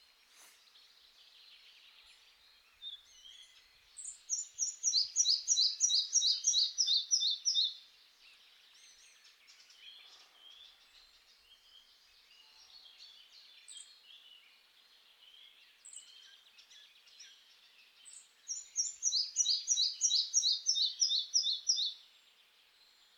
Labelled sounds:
Red-breasted Flycatcher (Ficedula parva)
- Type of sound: song